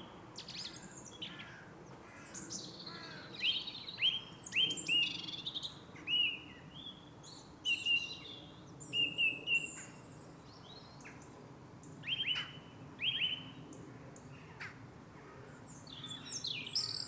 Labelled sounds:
Song Thrush (Turdus philomelos)